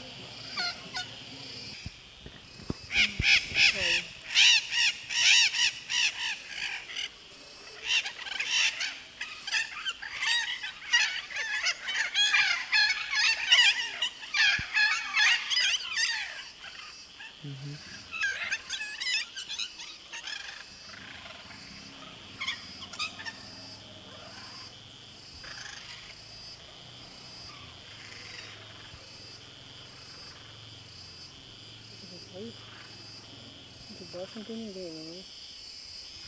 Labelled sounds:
Blue-winged Macaw (Primolius maracana)